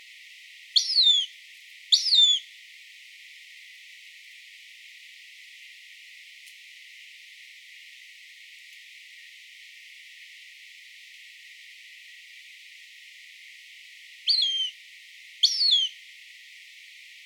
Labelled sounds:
Cooper's Hawk (Accipiter cooperii)
- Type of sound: begging call
- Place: Boulder, Colorado, United States
- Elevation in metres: 1700
- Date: 2005-09-10
- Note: fledged bird begging for food from parent